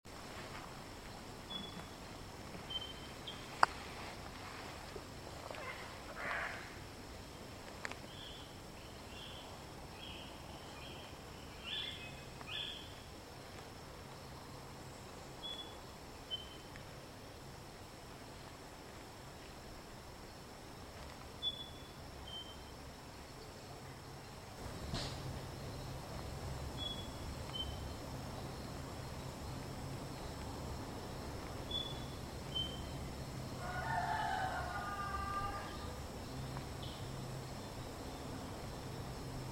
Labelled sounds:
Grey Whistler (Pachycephala simplex)
- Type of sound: call
- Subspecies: peninsulae
- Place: Black Mountain Road, Kuranda, Queensland, Australia
- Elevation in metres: 360
- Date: 2014-05-11 08:30
- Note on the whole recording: The usual quiet disyllabic see-saw contact note, feeding with Fairy Gerygone, Spectacled Monarch, Yellow-breasted Boatbill and Little Shrike-thrush